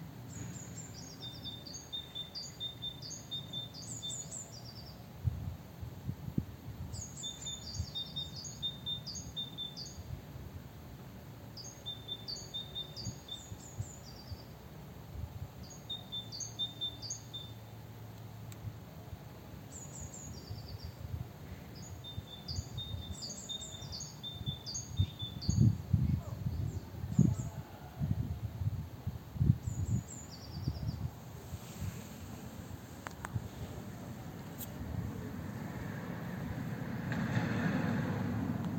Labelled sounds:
Great Tit (Parus major)